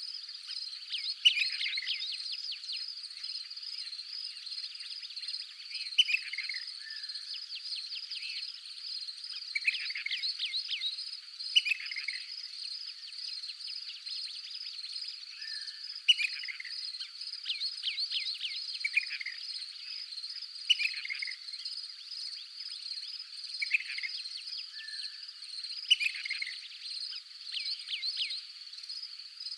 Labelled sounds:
Ash-throated Flycatcher (Myiarchus cinerascens)
- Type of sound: dawn song